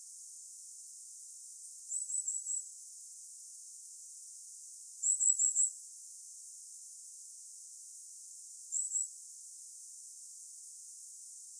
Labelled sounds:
Goldcrest (Regulus regulus)
- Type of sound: call